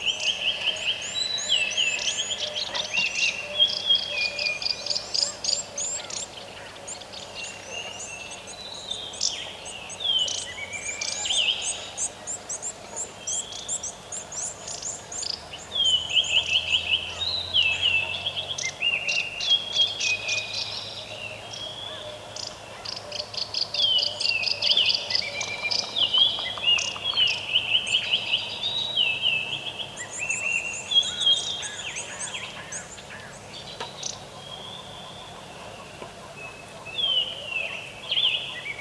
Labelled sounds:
Bearded Scrub Robin (Cercotrichas quadrivirgata)
- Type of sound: song